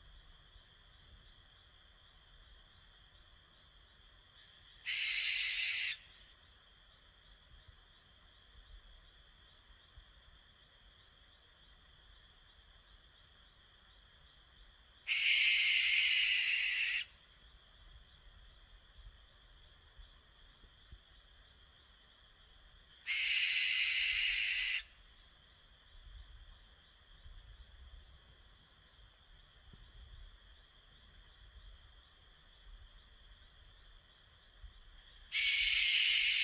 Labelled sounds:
American Barn Owl (Tyto furcata)
- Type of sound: call